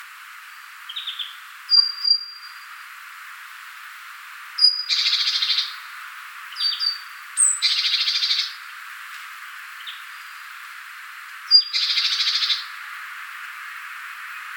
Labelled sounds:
Great Tit (Parus major)
- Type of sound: alarm call, call
- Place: Augsburg, Vogelmauer 13, Germany
- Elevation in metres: 480
- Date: 2016-01-06 10:00